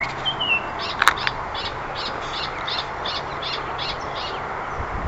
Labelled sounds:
Yellow Oriole (Icterus nigrogularis)
- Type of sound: alarm call
- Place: 16 km w Barquisimeto, Venezuela
- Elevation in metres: 650
- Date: 2011-03-18